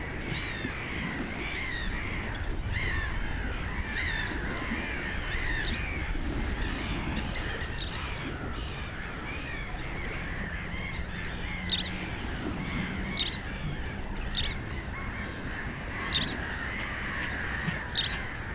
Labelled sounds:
White Wagtail (Motacilla alba)
- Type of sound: call, flight call
- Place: Rheindelta: Neuer Rhein Mündung, Lagune, Hard, Vorarlberg, Austria
- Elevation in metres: 400
- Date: 2021-03-12 09:00